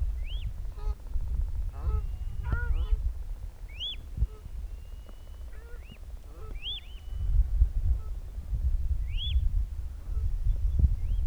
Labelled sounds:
South African Shelduck (Tadorna cana)
- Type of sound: flight call